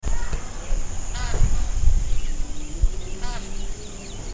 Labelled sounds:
Bar-headed Goose (Anser indicus)
- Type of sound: flight call
- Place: Pong Dam-Nagrota Surian, Kangra, Himachal Pradesh, India
- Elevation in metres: 420
- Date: 2021-09-10 08:30
- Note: a flock of geese flying over. Looks like just crossed the Himalayas and landed in Pong dam